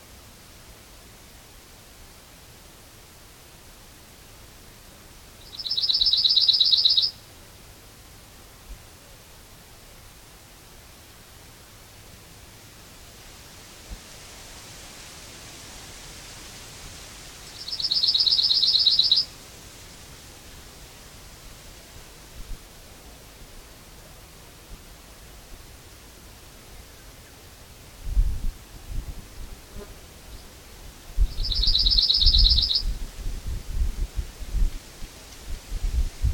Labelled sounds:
Cirl Bunting (Emberiza cirlus)
- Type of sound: song